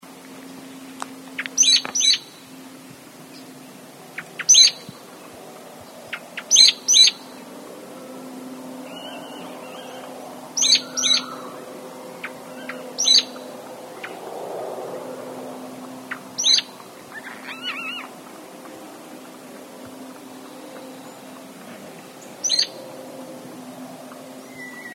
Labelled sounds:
Chiguanco Thrush (Turdus chiguanco)
- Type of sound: call
- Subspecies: anthracinus
- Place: Tucumán: Quilmes road, Argentina
- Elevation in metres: 1770
- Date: 2007-04-25 08:25
- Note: Not seen well. Tape ref. B 197-202